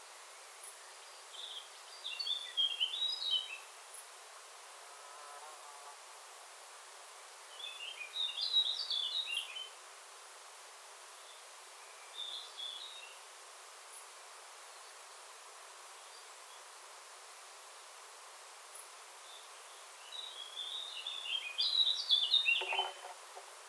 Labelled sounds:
Eurasian Blackcap (Sylvia atricapilla)
- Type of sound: song
- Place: Bobingen / Schwettinger -in Bayern, Germany
- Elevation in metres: 516
- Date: 2018-07-11